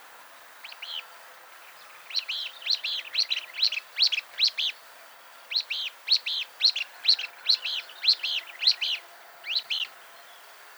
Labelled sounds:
Pale-breasted Spinetail (Synallaxis albescens)
- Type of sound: song